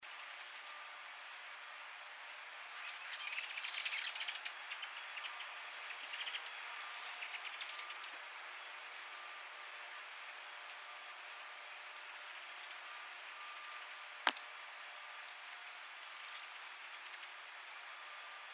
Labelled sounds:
White-banded Tyrannulet (Mecocerculus stictopterus)
- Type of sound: call
- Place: 1km W Laguna Papallacta, Napo, Ecuador
- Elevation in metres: 3580
- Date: 1997-08-05 14:00